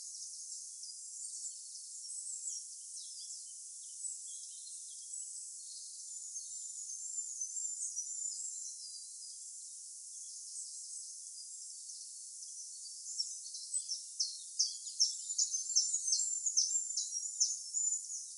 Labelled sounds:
Goldcrest (Regulus regulus)
- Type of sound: song